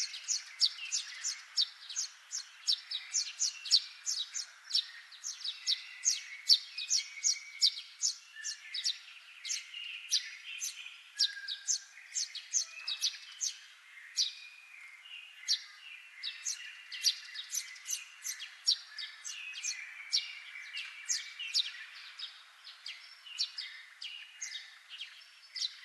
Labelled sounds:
Eurasian Tree Sparrow (Passer montanus)